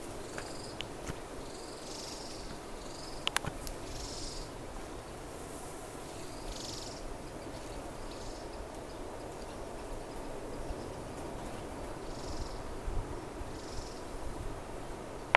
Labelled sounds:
Annobon White-eye (Zosterops griseovirescens)
- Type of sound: call
- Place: Coastal path south from Hotel Annobon, Equatorial Guinea
- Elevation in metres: 100
- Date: 2016-10-24 07:00